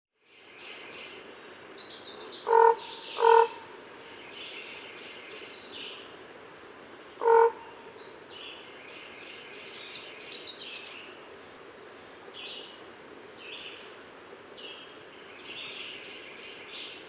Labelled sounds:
Northern Raven (Corvus corax)
- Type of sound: call, flight call
- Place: Lost Maples State Natural Area, Texas, United States
- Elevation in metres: 700
- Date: 2015-05-07 08:15